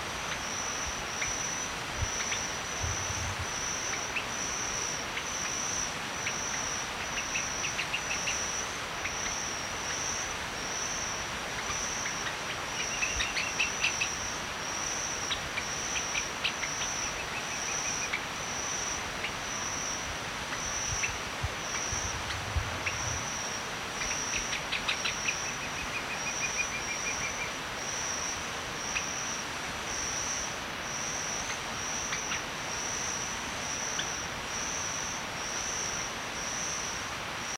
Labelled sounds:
Western Fire-eye (Pyriglena maura)
- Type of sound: call